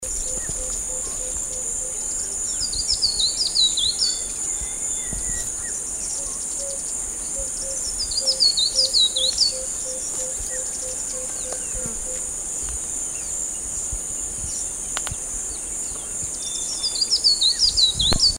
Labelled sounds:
Green Crombec (Sylvietta virens)
- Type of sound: song
- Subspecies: flaviventris
- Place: Antwikwaa, Kakum National Park, Ghana
- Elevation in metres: 100
- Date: 2010-03-04
- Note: Singing from edge habitat/secondary growth next to the trail